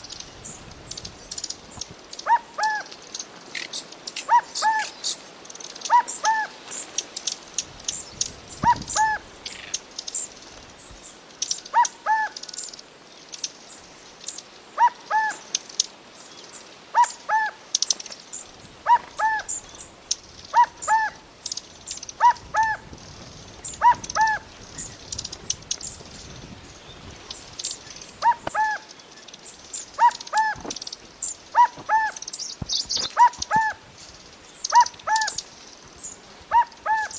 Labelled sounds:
Common Cuckoo (Cuculus canorus)
- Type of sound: song